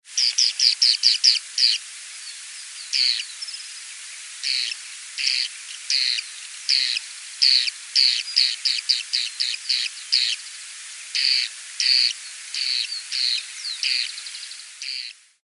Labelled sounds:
Short-billed Canastero (Asthenes baeri)
- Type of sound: song
- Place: Mercedes, Corrientes, Argentina
- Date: 1999-11-29